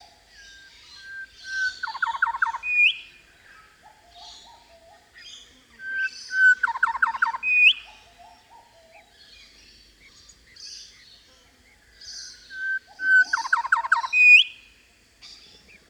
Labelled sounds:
Grey Shrikethrush (Colluricincla harmonica)
- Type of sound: song
- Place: Boompa, Fraser Coast Regional, Queensland, Australia
- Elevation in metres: 180
- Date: 2007-10-26 07:00